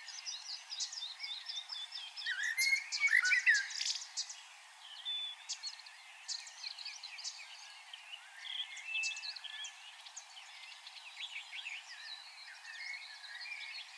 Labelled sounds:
Common Blackbird (Turdus merula)
- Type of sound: song